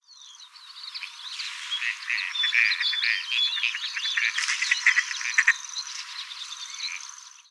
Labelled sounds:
Gadwall (Mareca strepera)
- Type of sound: call
- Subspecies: strepera
- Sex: female, male
- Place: Fieler Moor, Dithmarschen, Schleswig-Holstein, Germany
- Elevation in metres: 0
- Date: 2013-04-25 06:09
- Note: In former bogland with ditches, reeds and wet meadows